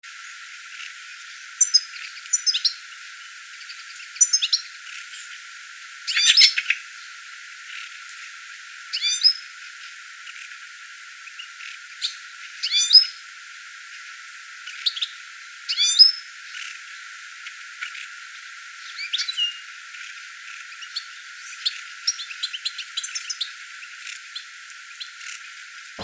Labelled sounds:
European Goldfinch (Carduelis carduelis)
- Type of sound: call
- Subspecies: volgensis
- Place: Staroye Kotyakovo, Batyrevskiy rayon, Chuvash Republic, Russian Federation
- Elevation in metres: 90
- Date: 2014-07-26 10:00